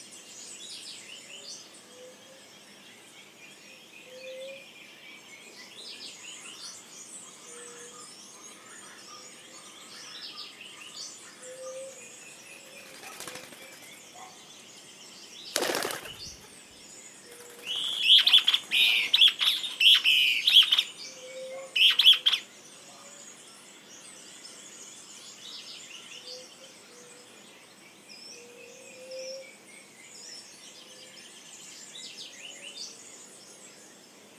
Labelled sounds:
Yellow-bellied Elaenia (Elaenia flavogaster)
- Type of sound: call